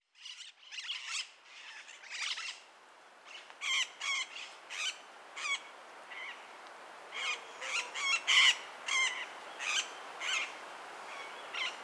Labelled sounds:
Austral Parakeet (Enicognathus ferrugineus)
- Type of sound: call
- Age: adult
- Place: La Junta - Valle de Cochamó, Chile
- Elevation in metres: 380
- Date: 2023-02-22 09:00
- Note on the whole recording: ZOOM0001Tr1cachaña.wav